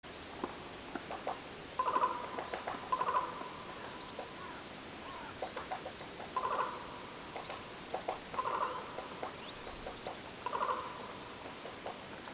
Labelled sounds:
Northern Raven (Corvus corax)
- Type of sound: song
- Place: Zvenigovsky District, Mari El Republic, Russian Federation
- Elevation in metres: 70
- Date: 2015-03-15 08:00